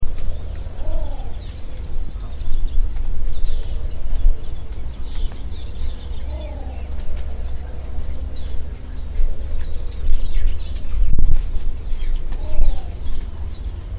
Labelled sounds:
Least Bittern (Ixobrychus exilis)
- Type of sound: call
- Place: La Segua, Manabi, Ecuador
- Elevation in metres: 10
- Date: 2009-03-05 8:15
- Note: Vocalizing bird not seen but two Least Bitterns seen at the same place. Matches recordings on Birds of Southwest Ecuador CD